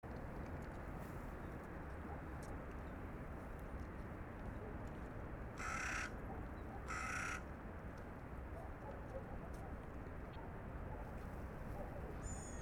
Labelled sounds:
Hooded Crow (Corvus cornix)